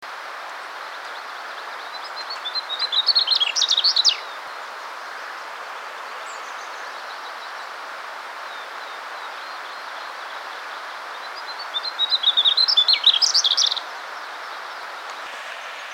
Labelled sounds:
Mugimaki Flycatcher (Ficedula mugimaki)
- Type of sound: song
- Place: Solnechnyy rayon, Khabarovsk Krai, Russian Federation
- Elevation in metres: 380
- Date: 2013-06-11 14:30